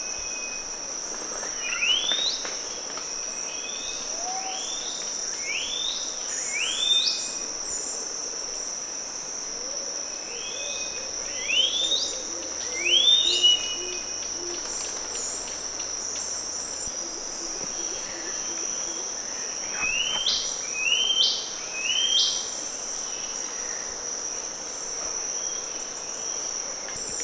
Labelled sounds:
Steel-blue Flycatcher (Myiagra ferrocyanea)
- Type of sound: call